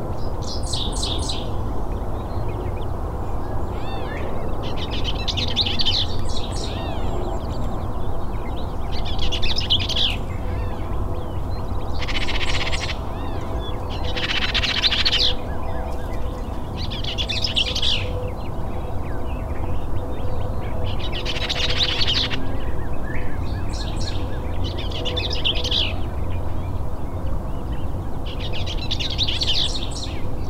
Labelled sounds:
Bell's Vireo (Vireo bellii)
- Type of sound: song